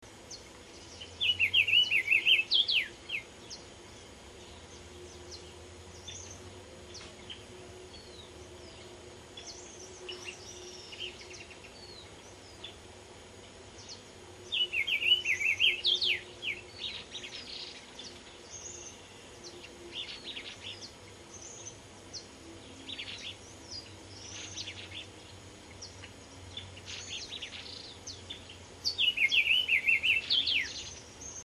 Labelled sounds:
Diademed Tanager (Stephanophorus diadematus)
- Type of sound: song
- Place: Campanero, near Minas, Lavalleja, Uruguay
- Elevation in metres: 00
- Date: 2006-10-21 8:20